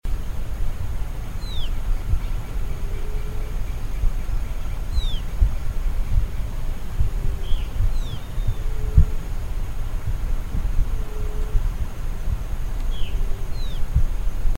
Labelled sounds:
Variable Oriole (Icterus pyrrhopterus)
- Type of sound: song
- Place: Bozano, Rio Grande do Sul, Brazil
- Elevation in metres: 380
- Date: 2011-03-31 08:00